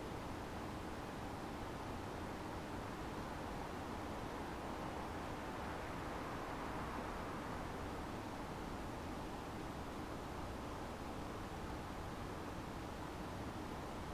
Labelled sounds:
Grey Heron (Ardea cinerea)